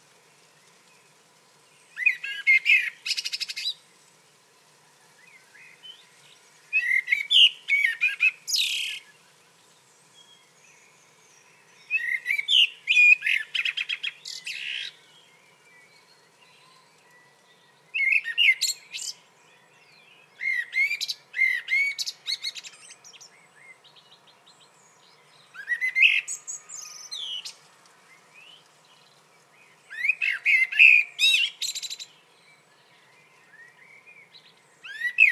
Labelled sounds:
Common Blackbird (Turdus merula)
- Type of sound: song